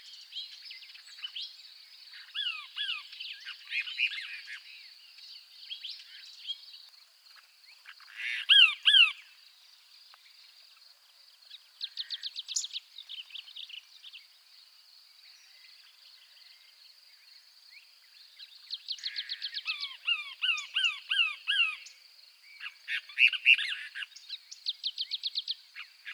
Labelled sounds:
Cassin's Kingbird (Tyrannus vociferans)
- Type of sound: dawn song